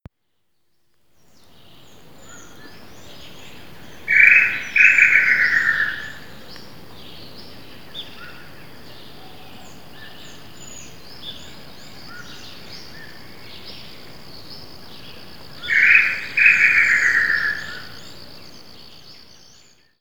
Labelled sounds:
Brown Tinamou (Crypturellus obsoletus)
- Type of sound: song
- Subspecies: tataupa
- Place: Tacuaruzú, Misiónes, Argentina
- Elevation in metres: 170
- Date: 2016-10-22 06:30
- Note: Individuo registrado en un remanente de selva paranaense aledaño a un pastizal